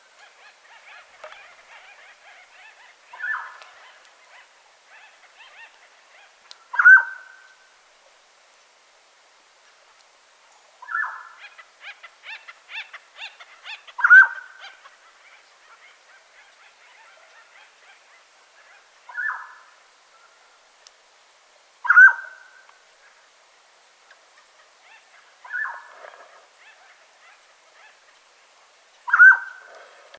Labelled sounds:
Mountain Quail (Oreortyx pictus)
- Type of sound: song